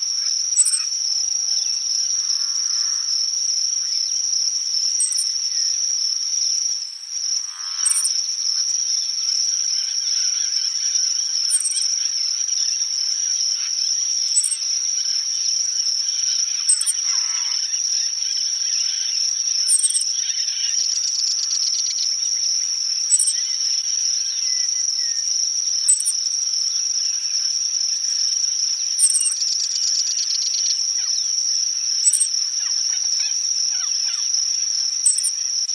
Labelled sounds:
Black-masked Finch (Coryphaspiza melanotis)
- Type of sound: song